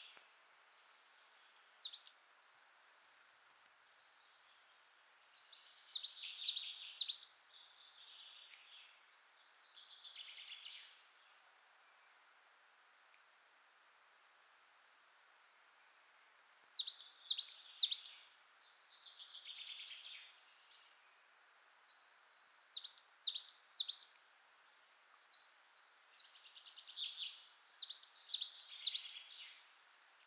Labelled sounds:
Coal Tit (Periparus ater)
- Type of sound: song